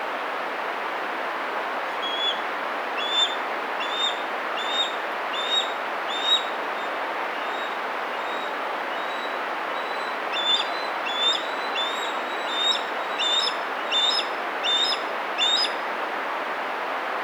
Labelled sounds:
Harris's Hawk (Parabuteo unicinctus)